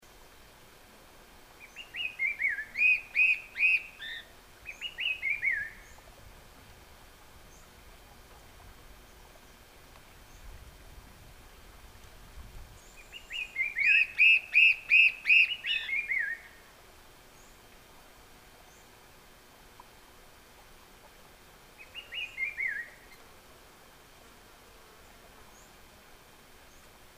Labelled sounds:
Brown-capped Laughingthrush (Trochalopteron austeni)
- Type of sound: song
- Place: Mount Victoria, Myanmar
- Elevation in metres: 2500
- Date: 2011-01-15 10:00